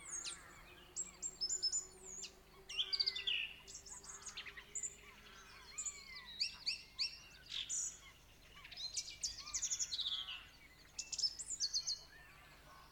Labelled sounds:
Song Thrush (Turdus philomelos)